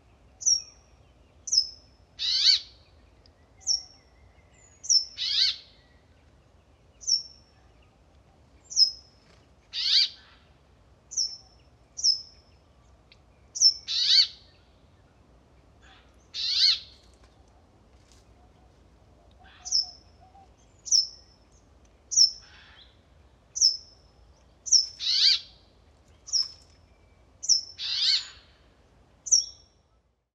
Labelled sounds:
Brambling (Fringilla montifringilla)
- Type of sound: call